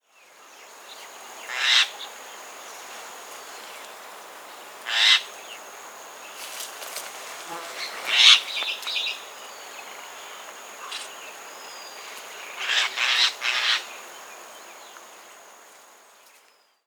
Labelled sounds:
Great Myna (Acridotheres grandis)
- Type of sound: call
- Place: Nam Kham Nature Reserve, Chiang Saen District, Chiang Rai, Thailand
- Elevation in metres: 360
- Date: 2023-02-04 13:19